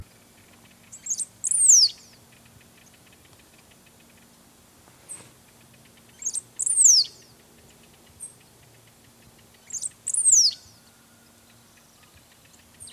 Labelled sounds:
Pampa Finch (Embernagra platensis)
- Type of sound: song
- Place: Aparados da Serra, Rio Grande do Sul, Brazil
- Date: 2005-08-06 09:00
- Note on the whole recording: ID certainty 100%. (Archiv. tape 381 side B track 2 seq. B)